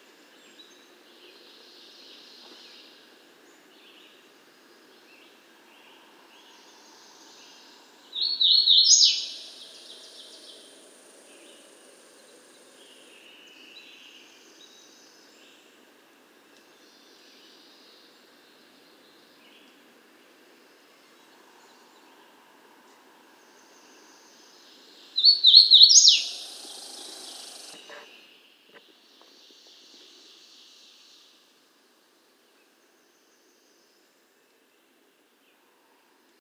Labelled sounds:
Hooded Warbler (Setophaga citrina)
- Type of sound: song